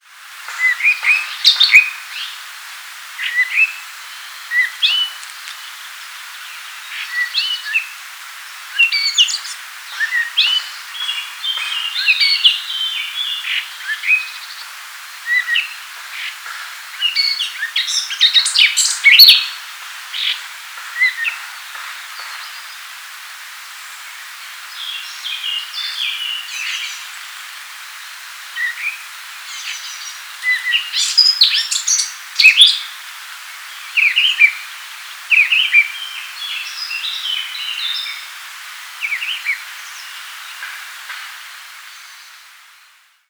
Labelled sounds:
Common Blackbird (Turdus merula)
- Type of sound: call, song
- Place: Ioannina (near Chionades), Epirus, Decentralized Administration of Epirus and Western Macedonia, Greece
- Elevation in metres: 1100
- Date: 2016-06-11 07:38
- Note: Is this a Song Thrush? Thank you in advance!